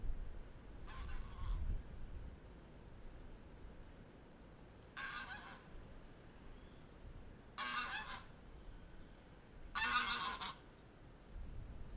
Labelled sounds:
Greylag Goose (Anser anser)
- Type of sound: nocturnal flight call
- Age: adult
- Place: Rùm, Highland Council, Scotland, United Kingdom
- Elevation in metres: 10
- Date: 2021-04-17 23:02